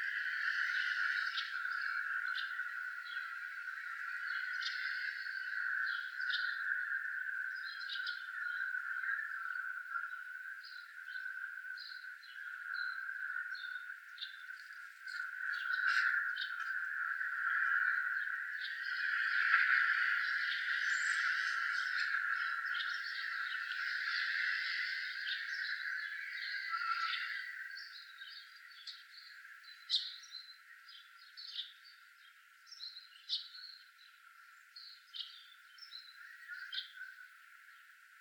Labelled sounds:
Eurasian Tree Sparrow (Passer montanus)
- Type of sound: song